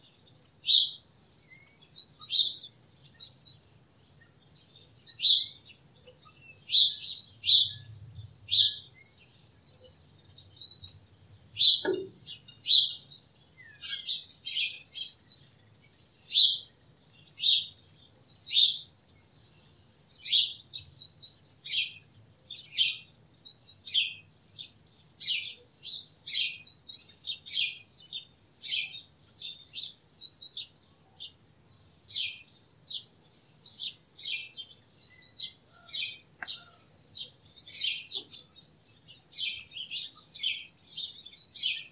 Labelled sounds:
House Sparrow (Passer domesticus)
- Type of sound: call